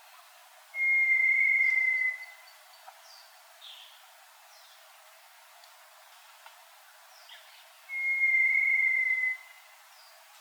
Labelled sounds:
Little Tinamou (Crypturellus soui)
- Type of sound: song